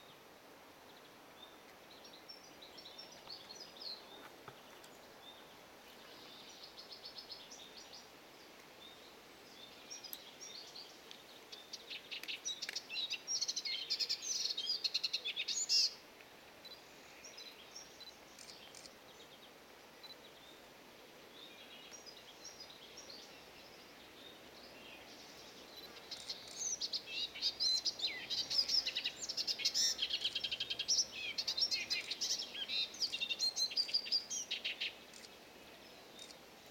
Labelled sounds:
Western Olivaceous Warbler (Iduna opaca)
- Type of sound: song